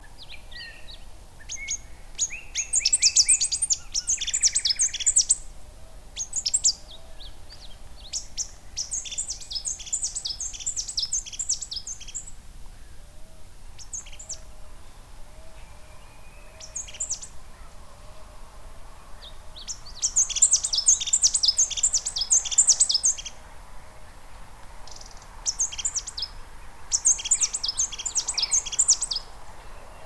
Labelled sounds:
Cinnamon-tailed Sparrow (Peucaea sumichrasti)
- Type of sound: song
- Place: Tehuantepec, Oaxaca, Mexico
- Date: 2001-03-16 07:00
- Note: ID certainty 100%. (Archiv. tape 123 side A track 34 seq. A)